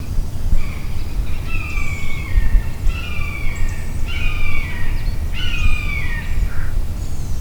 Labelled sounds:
Red-shouldered Hawk (Buteo lineatus)
- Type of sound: call
- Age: adult
- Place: Audubon Corkscrew Swamp sanctuary, Naples, Collier County, Florida, United States
- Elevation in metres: 10
- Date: 2021-12-28 09:30
- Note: Unseen except for brief glimpses between crowded treetops. Well-seen and photographed farther along the boardwalk, although I don't know if it was the same bird that had been flying and calling during this recording